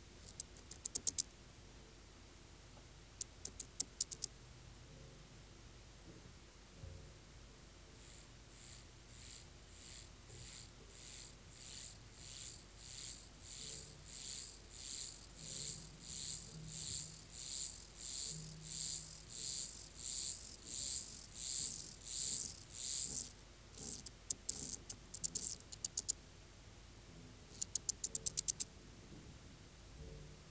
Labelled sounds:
Mottled Grasshopper (Myrmeleotettix maculatus)